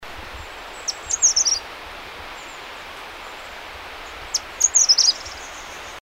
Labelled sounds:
Grey-sided Bush Warbler (Cettia brunnifrons)
- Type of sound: song
- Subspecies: brunnifrons
- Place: Forest below Takstang Monastery, Paro, Bhutan
- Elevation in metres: 2600
- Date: 2012-11-03 09:00